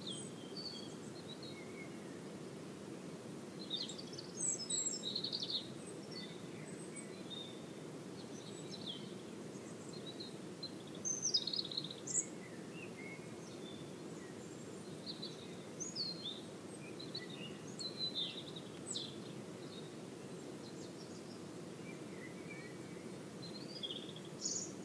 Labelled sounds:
European Robin (Erithacus rubecula)